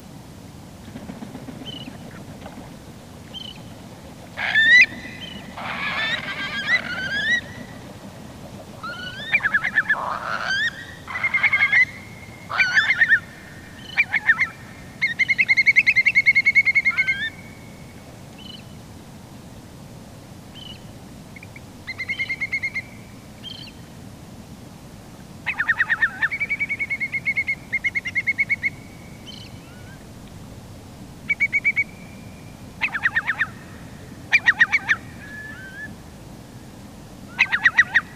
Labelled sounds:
Eurasian Curlew (Numenius arquata)
- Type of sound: nocturnal flight call
- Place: Ireland (near Ballyvoge), Cork, County Cork, Ireland
- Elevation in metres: 50
- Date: 2021-08-24 02:00